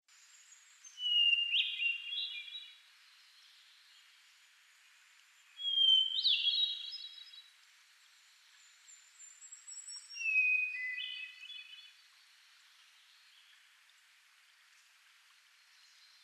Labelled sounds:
Hermit Thrush (Catharus guttatus)
- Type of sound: song
- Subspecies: sequoiensis
- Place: Crane Flat, Yosemite National Park, Mariposa, California, United States
- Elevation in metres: 1800
- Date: 1998-06-21 19:30
- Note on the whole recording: individual No 1 recorded on this date; (No 2 is XC351970)